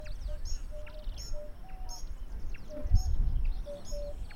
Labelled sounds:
Grey Wren-Warbler (Calamonastes simplex)
- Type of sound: call
- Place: Satao Elerai, Kajiado County, Kenya
- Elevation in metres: 1500
- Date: 2017-12-25 17:00